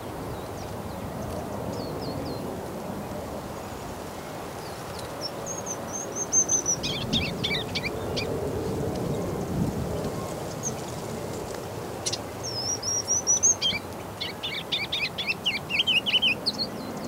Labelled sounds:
Ruby-crowned Kinglet (Corthylio calendula)
- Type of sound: song